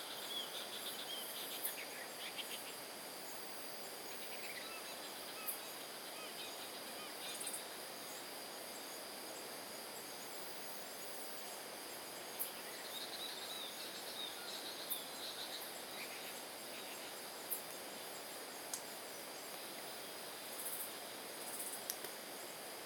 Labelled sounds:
Tropical Shearwater (Puffinus bailloni)
- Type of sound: call